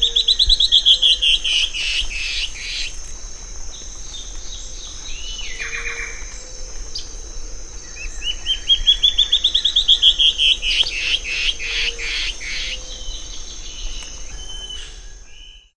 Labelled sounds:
Band-tailed Antbird (Hypocnemoides maculicauda)
- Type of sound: song